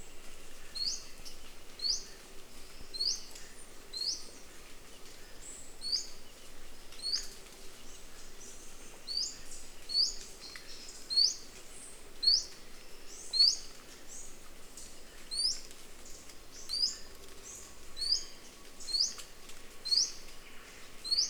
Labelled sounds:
Salvadori's Antwren (Myrmotherula minor)
- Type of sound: song
- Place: RPPN Serra Bonita, Camacan-BA, Bahia, Brazil
- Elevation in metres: 800
- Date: 2020-09-03 10:00